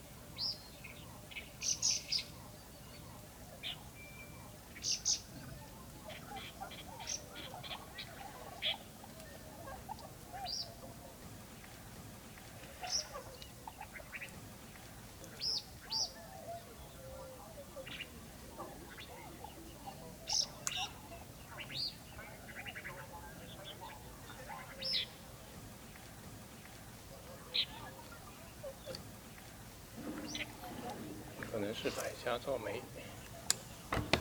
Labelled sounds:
White-browed Laughingthrush (Pterorhinus sannio)
- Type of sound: call
- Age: adult
- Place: Wuxing Farm, Nanchang, Jiangxi, China
- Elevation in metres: 20
- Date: 2023-12-14 11:03